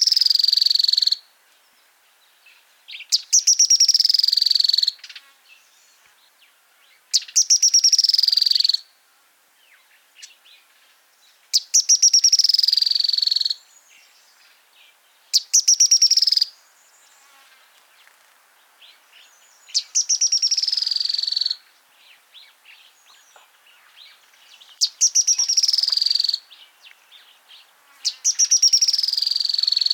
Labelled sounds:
Namaqua Warbler (Phragmacia substriata)
- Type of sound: song